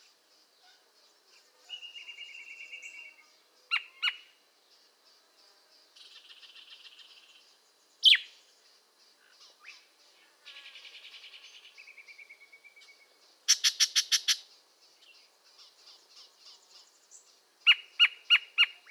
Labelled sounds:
Yellow-breasted Chat (Icteria virens)
- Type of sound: song